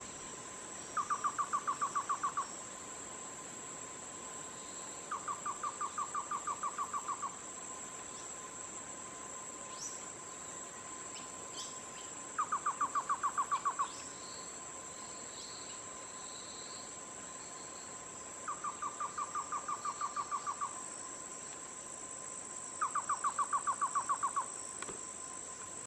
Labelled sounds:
Cocha Antshrike (Thamnophilus praecox)
- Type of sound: song
- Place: Caño bajo Aguas Negras, Solano, Caqueta., Colombia
- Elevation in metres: 180
- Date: 2018-04-22 16:09